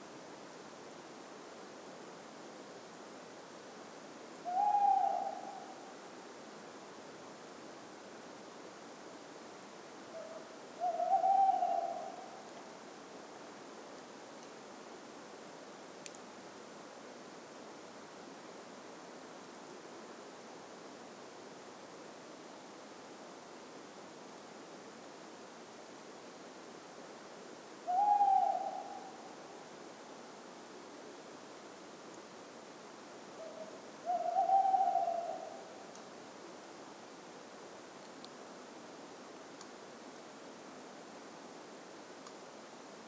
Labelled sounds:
Tawny Owl (Strix aluco)
- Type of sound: song